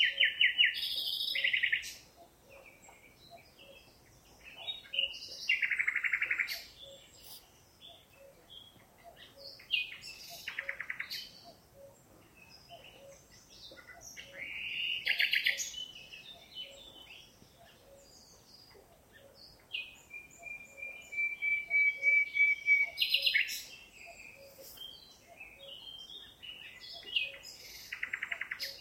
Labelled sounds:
Common Nightingale (Luscinia megarhynchos)